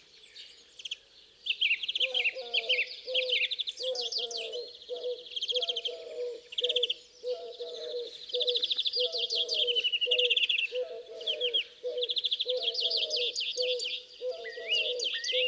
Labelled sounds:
European Greenfinch (Chloris chloris)